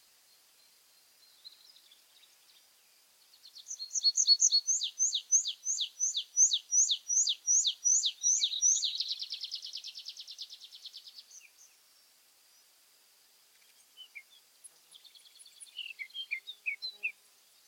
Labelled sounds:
Semicollared Flycatcher (Ficedula semitorquata)
- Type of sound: song